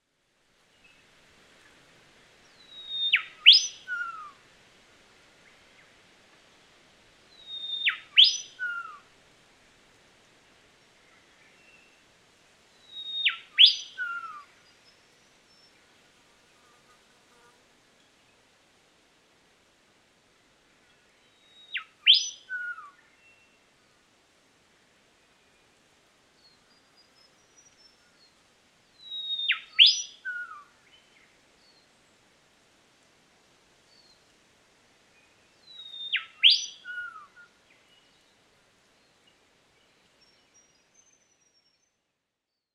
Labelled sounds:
Olive Whistler (Pachycephala olivacea)
- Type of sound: song
- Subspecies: apatetes
- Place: Meander, Tasmania, Australia
- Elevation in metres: 460
- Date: 2014-11-21 14:00